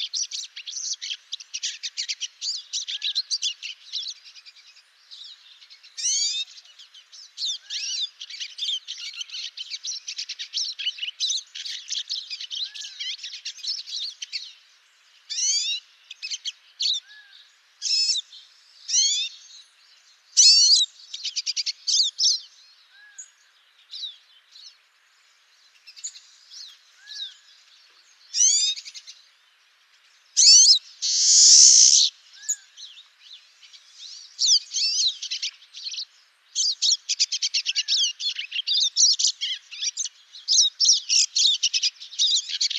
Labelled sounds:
Pine Siskin (Spinus pinus)